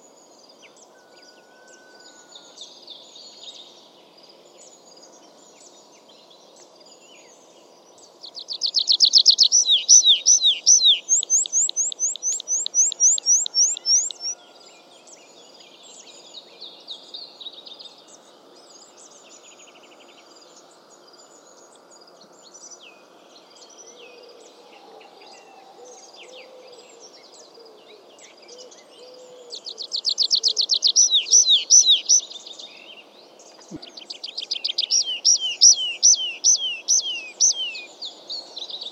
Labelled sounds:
Tree Pipit (Anthus trivialis)
- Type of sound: song